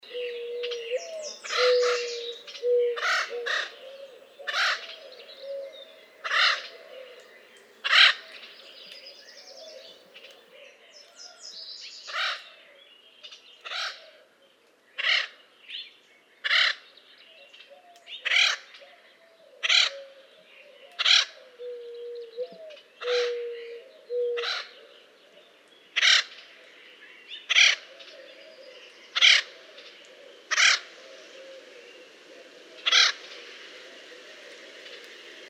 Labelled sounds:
Acorn Woodpecker (Melanerpes formicivorus)
- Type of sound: call
- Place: Portal, Arizona, United States
- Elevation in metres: 1400
- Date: 2015-05-19 08:25